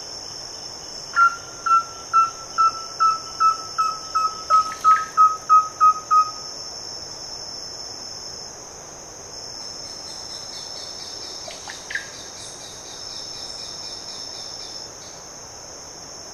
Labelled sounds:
Rusty-belted Tapaculo (Liosceles thoracicus)
- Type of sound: song